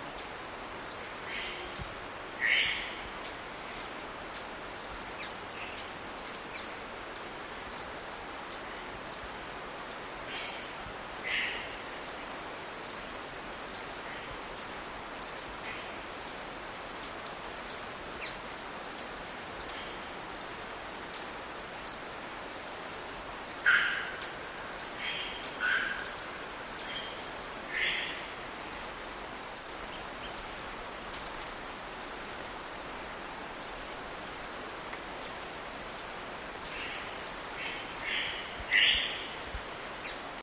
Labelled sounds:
Violet Sabrewing (Campylopterus hemileucurus)
- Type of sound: call